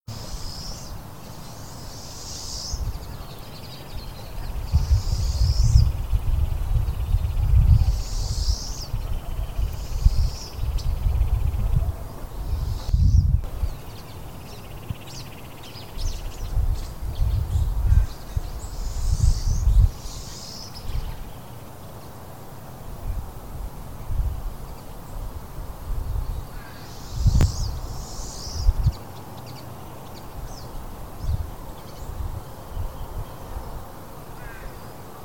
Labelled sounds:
Pine Siskin (Spinus pinus)
- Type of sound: song
- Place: Davis, CA, United States
- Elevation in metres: 20
- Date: 2020-04-08 07:30